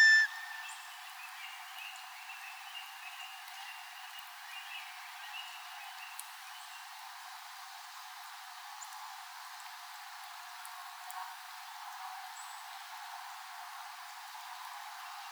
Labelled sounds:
Chaco Eagle (Buteogallus coronatus)
- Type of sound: song